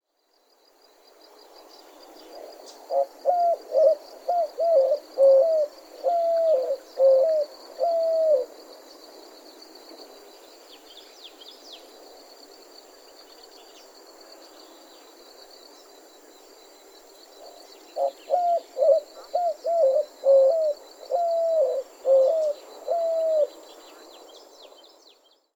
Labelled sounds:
White-winged Dove (Zenaida asiatica)
- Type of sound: song
- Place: Burro Creek, 58 mi NW Wickenburg, Arizona, United States
- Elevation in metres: 595
- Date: 2007-07-05 07:25